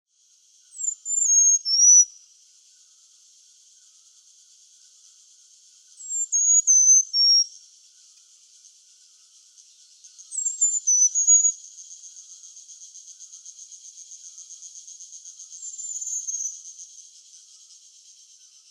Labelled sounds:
Small Niltava (Niltava macgrigoriae)
- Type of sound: song
- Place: Eagle Nest, Sessni area and lower, Arrunachal Pradesh, India
- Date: 2018-04-02 16:00